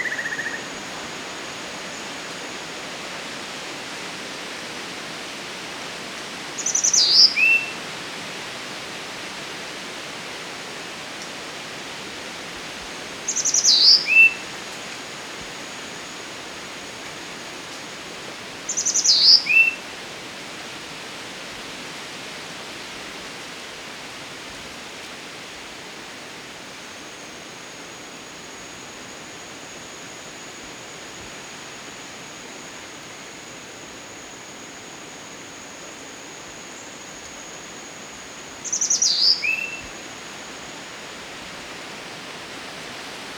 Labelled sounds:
White-breasted Wood Wren (Henicorhina leucosticta)
- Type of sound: song